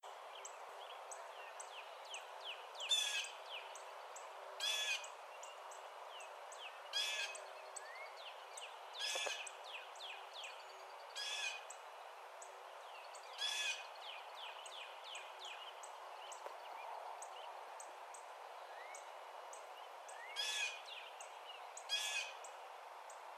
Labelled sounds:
Blue Jay (Cyanocitta cristata)
- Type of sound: call
- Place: 1, Charlotte (near Charlotte), Mecklenburg, North Carolina, United States
- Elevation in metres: 190
- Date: 2013-04-25 10:00